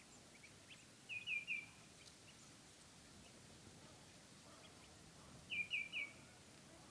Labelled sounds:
Common Greenshank (Tringa nebularia)
- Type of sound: call
- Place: Baix Ebre (near Riumar), Tarragona, Catalunya, Spain
- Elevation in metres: 0
- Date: 2024-02-18 09:00